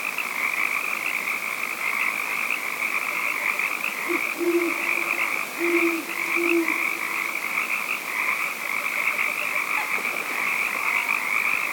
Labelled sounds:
Great Horned Owl (Bubo virginianus)
- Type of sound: song